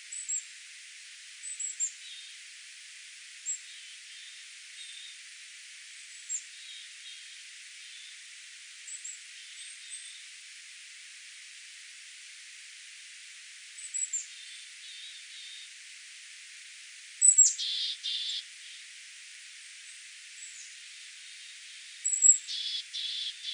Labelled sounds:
Willow Tit (Poecile montanus)
- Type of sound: call